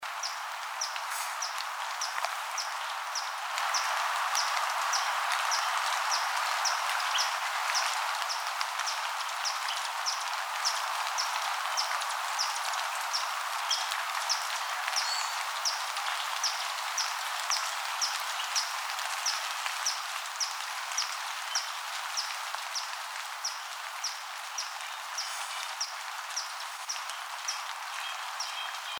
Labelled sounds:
Rivoli's Hummingbird (Eugenes fulgens)
- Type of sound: song?
- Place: Yuvila Rd, La Cumbre, Oaxaca, Mexico
- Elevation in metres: 2600
- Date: 2009-01-31 10:00
- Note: Male giving apparent song from understory of semi-humid pine-oak woodland